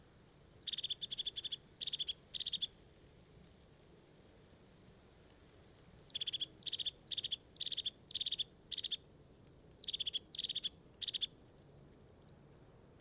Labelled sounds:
European Crested Tit (Lophophanes cristatus)
- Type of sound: call
- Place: Raizeux, Yvelines, Île-de-France, France
- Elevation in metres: 130
- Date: 2020-02-20 11:30